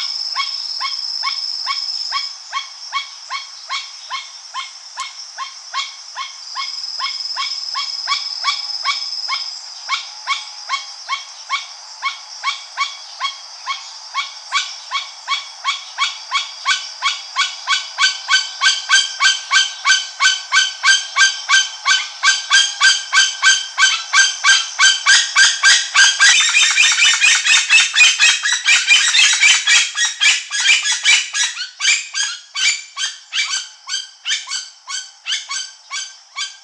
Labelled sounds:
Rufous-headed Chachalaca (Ortalis erythroptera)
- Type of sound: call